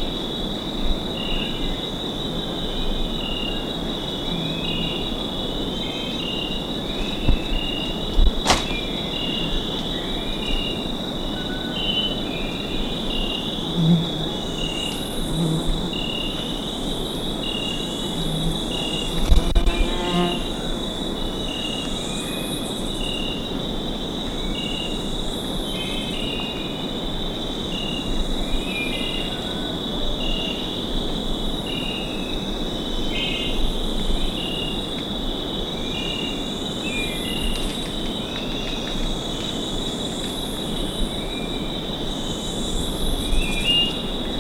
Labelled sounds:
Wattled Guan (Aburria aburri)
- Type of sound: song